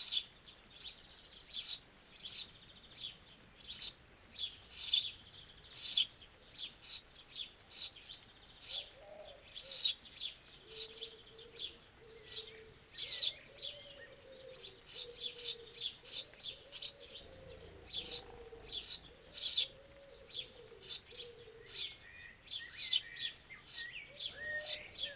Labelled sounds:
Eurasian Tree Sparrow (Passer montanus)